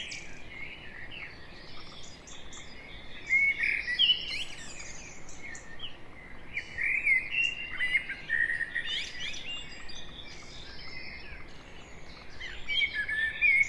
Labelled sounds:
Common Blackbird (Turdus merula)
- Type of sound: song